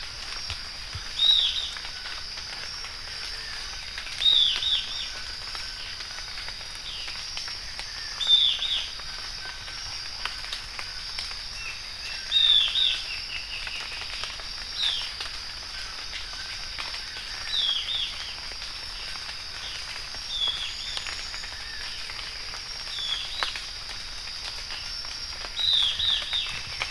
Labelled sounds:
Euler's Flycatcher (Lathrotriccus euleri)
- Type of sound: song
- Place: Carajás, Aguas Claras area, Pará, Brazil
- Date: 2005-01-20 06:30
- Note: ID certainty 90%. (Archiv. tape 356 side B track 9 seq. A)